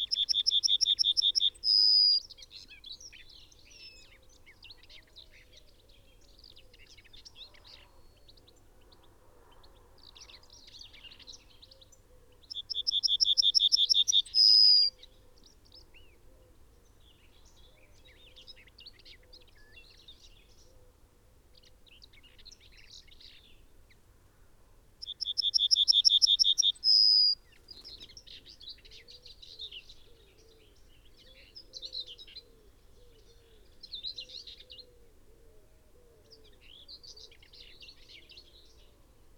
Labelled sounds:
Yellowhammer (Emberiza citrinella)
- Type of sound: song